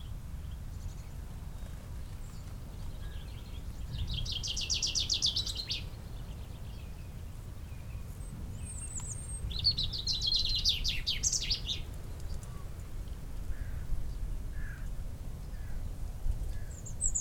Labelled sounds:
Common Chaffinch (Fringilla coelebs)
- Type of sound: song